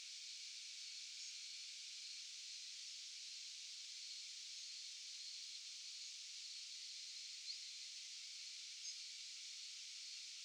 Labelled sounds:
Spotted Flycatcher (Muscicapa striata)
- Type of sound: nocturnal flight call
- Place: Augan, Morbihan, Bretagne, France
- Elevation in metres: 90
- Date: 2020-05-07 02:30